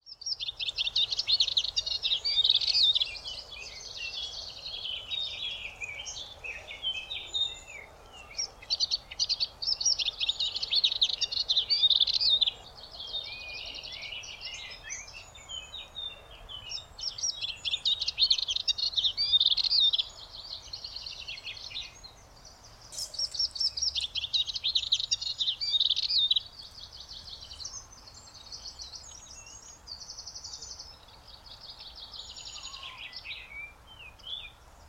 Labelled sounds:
Melodious Warbler (Hippolais polyglotta)
- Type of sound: song
- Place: Sete Fontes, São Victor (near Braga) Braga, Portugal
- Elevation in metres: 220
- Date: 2024-04-23 11:03